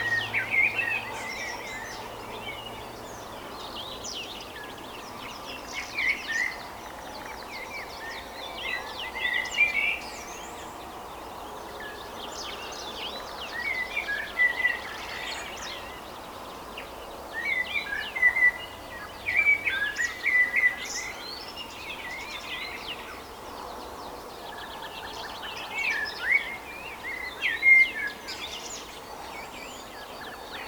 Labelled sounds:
Common Blackbird (Turdus merula)
- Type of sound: song